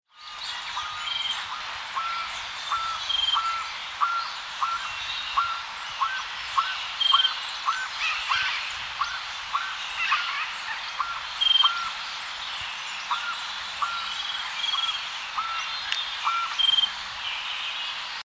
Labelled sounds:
Cauca Guan (Penelope perspicax)
- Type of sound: call
- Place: Bosque Bremen, Quindio, Colombia
- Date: 2010-01-03 06:30